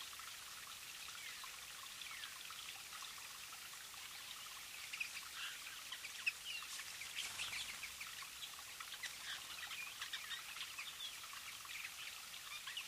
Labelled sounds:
Common Linnet (Linaria cannabina)